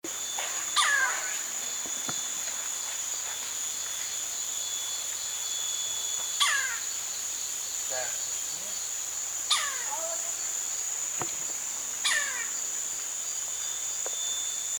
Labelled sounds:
Red-necked Woodpecker (Campephilus rubricollis)
- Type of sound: call
- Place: Cristalino Jungle Lodge-grounds, Alta Floresta, Mato Grosso, Brazil
- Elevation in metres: 240
- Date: 2018-08-04 11:30
- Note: About 70m away in terra firme